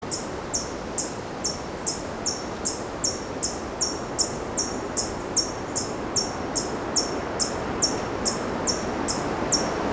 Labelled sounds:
Lesser Violetear (Colibri cyanotus)
- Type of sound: song
- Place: Reserva Curi-cancha, Costa Rica
- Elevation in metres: 1400
- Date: 2017-01-15 09:00